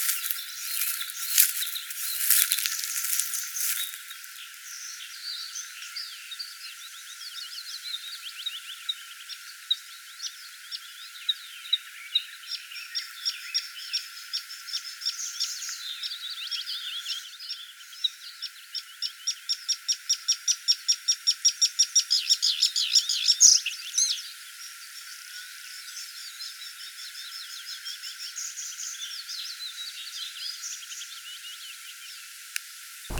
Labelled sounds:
Bluethroat (Luscinia svecica)
- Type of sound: song